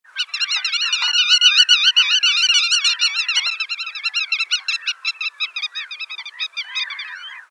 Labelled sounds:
Black-tailed Godwit (Limosa limosa)
- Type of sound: song
- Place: Gmina Dąbrówka (near Kuligów), Wołomin County, Masovian Voivodeship, Poland
- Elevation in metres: 80
- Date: 2015-03-14 16:00